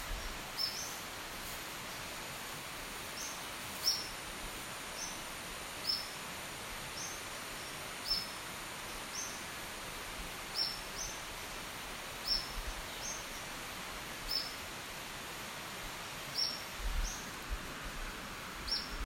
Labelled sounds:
Olive-faced Flatbill (Tolmomyias viridiceps)
- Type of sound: song
- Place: Finca Cataleya-Flanco Oriental Serranía de los Churumbelos-Piamonte, Cauca, Colombia
- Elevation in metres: 500
- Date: 2018-10-14 13:08
- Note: Borde de bosque